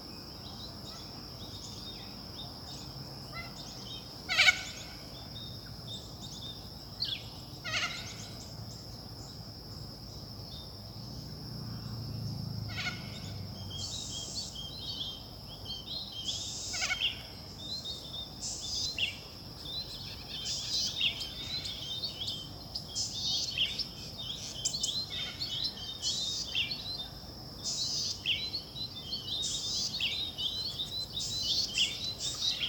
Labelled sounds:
Chestnut-breasted Mannikin (Lonchura castaneothorax)